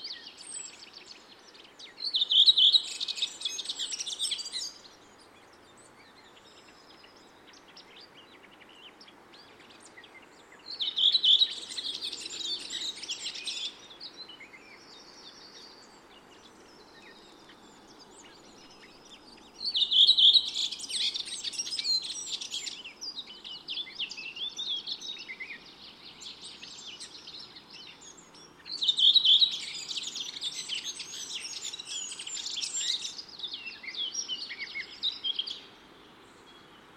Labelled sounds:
Redwing (Turdus iliacus)
- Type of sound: song